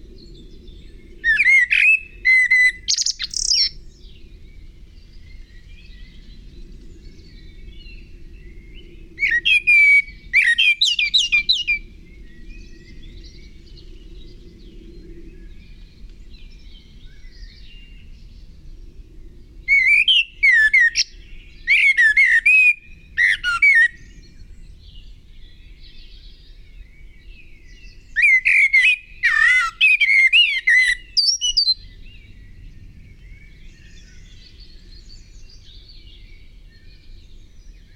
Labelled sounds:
Common Blackbird (Turdus merula)
- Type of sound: song